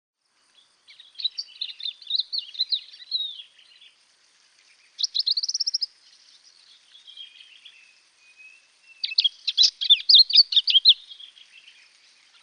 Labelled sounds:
Northern Crombec (Sylvietta brachyura)
- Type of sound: call, song
- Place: Tujering, Gambia
- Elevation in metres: 20
- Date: 2018-06-28 17:00
- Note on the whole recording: Three birds